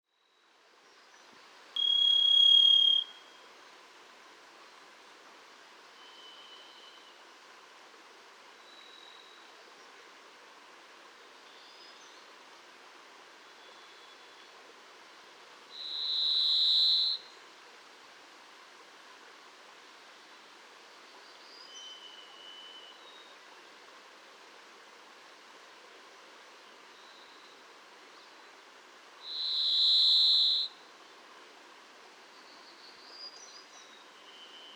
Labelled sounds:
Varied Thrush (Ixoreus naevius)
- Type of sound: song
- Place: Kenai NP, Alaska, United States
- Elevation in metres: 1500
- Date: 2017-06-18 08:39